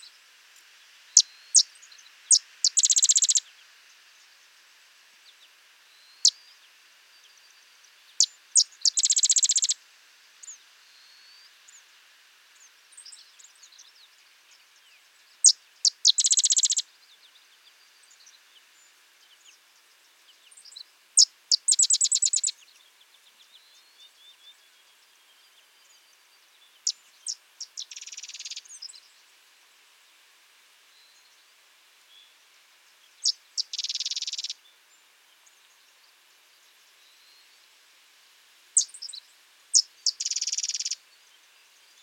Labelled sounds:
Sedge Wren (Cistothorus stellaris)
- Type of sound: song